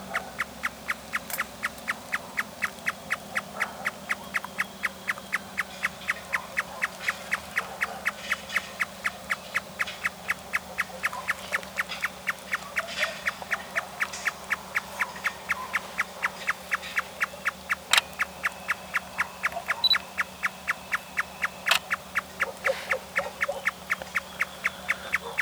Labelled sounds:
Marsh Tapaculo (Scytalopus iraiensis)
- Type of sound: canto